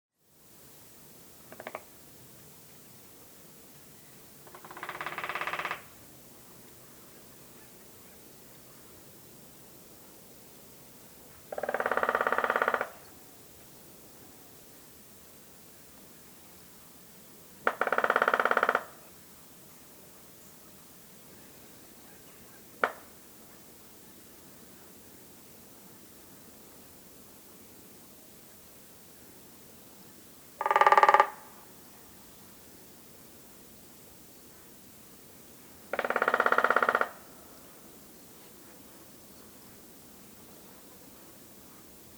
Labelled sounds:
Nuttall's Woodpecker (Dryobates nuttallii)
- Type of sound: drumming
- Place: Laguna Mnts, Sunrise Highway, mile 19 pullout, San Diego County, California, United States
- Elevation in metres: 1700
- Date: 2022-02-20 08:51
- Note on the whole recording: two drumming